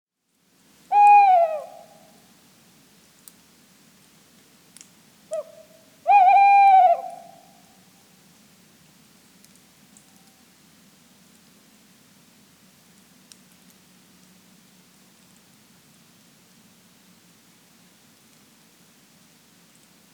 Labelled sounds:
Tawny Owl (Strix aluco)
- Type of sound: song
- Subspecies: willkonskii
- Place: Darkesh, Maneh Va Samalqan, North Khorasan Province, Iran
- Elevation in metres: 1600
- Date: 2022-04-29 22:05